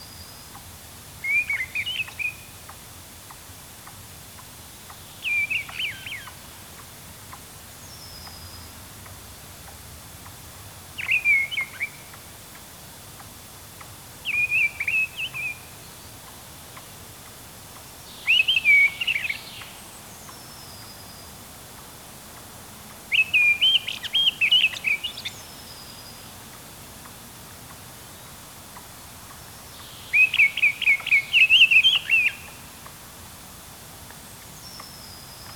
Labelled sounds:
Mistle Thrush (Turdus viscivorus)
- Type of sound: song